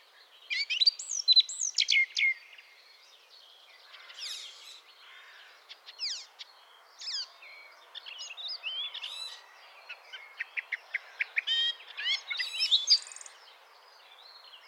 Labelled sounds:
Song Thrush (Turdus philomelos)